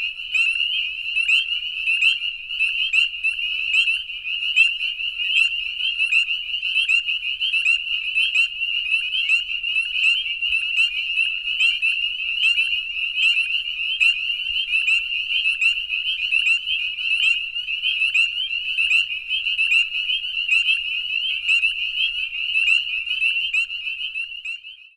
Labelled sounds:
Spring Peeper (Pseudacris crucifer)
- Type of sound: advertisement call